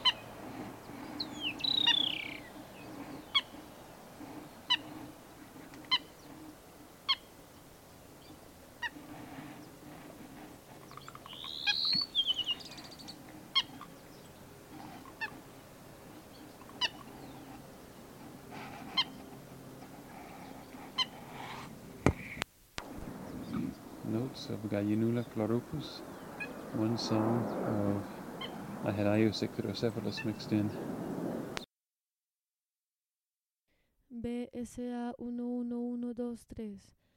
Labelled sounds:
Common Gallinule (Gallinula galeata)
- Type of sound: call